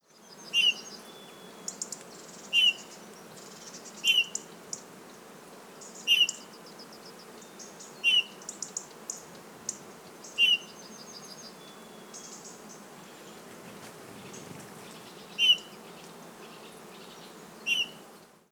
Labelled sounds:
Eurasian Bullfinch (Pyrrhula pyrrhula)
- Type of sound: call
- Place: Mélagues, Aveyron, Occitanie, France
- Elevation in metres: 900
- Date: 2020-07-19 07:10